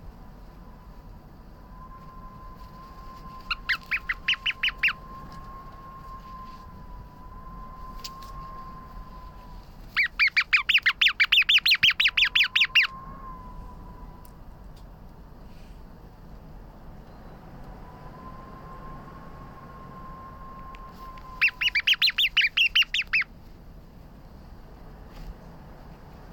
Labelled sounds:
Wilson's Storm Petrel (Oceanites oceanicus)